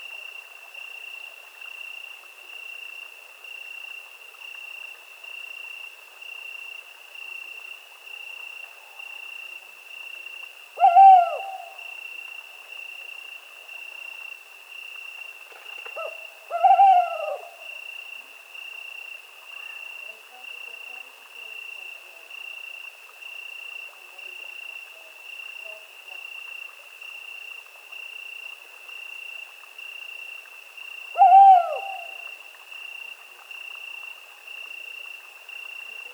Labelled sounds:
Tawny Owl (Strix aluco)
- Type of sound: call